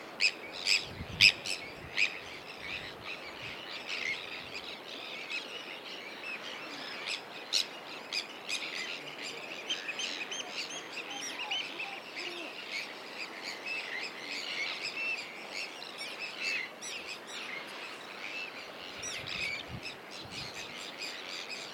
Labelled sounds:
Sandwich Tern (Thalasseus sandvicensis)
- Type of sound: call